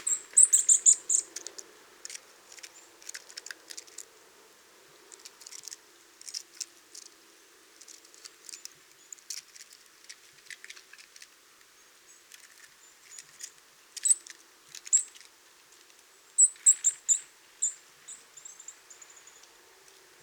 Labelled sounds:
Eurasian Nuthatch (Sitta europaea)
- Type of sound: flight call
- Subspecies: asiatica
- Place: Tosontsengel, Zavkhan, Mongolia
- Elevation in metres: 2100
- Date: 2022-09-07 14:00